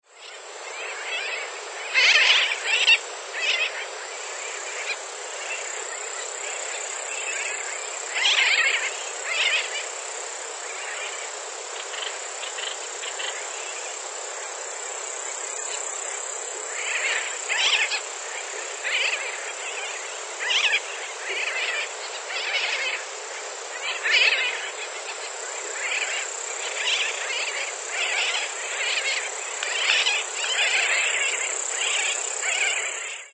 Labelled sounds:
Sooty Tern (Onychoprion fuscatus)
- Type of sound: flight call
- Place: Guguan, Micronesia
- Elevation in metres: 100
- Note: Birds flying around at night